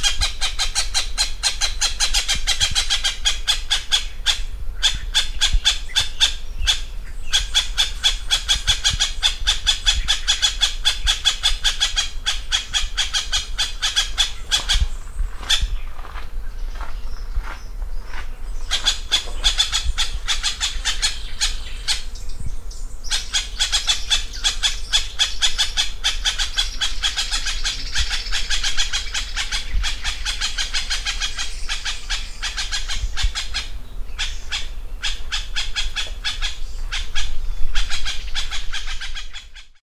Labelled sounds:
White-tailed Jay (Cyanocorax mystacalis)
- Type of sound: call